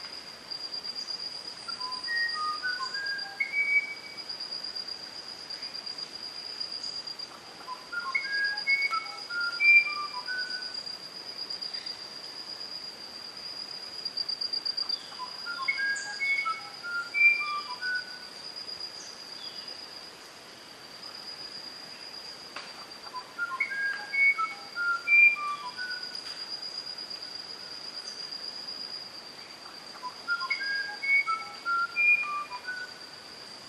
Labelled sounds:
Musician Wren (Cyphorhinus arada)
- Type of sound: song